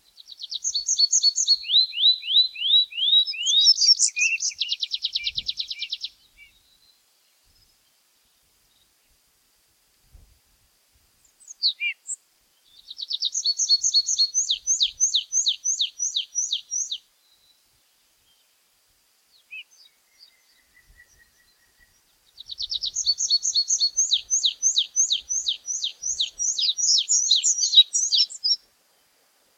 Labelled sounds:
Semicollared Flycatcher (Ficedula semitorquata)
- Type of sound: song